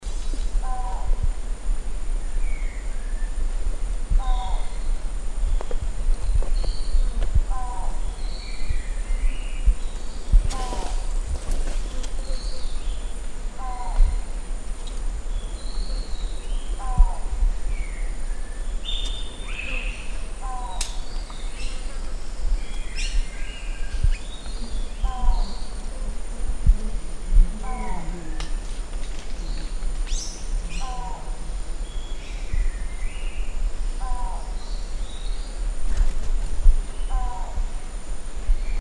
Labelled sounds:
Broad-billed Motmot (Electron platyrhynchum)
- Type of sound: call
- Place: Pousada Rio Azul, PA, Brazil
- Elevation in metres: 240
- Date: 2007-10-07 10:30